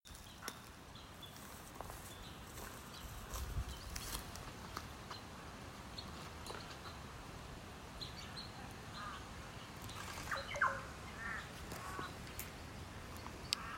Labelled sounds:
Green Pygmy Goose (Nettapus pulchellus)
- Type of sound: flight call
- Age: adult
- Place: Lakefield, Cook Shire, Queensland, Australia
- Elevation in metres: 20
- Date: 2022-09-27 11:45
- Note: A flock of 4 or 5 birds calling as they flew across the wetland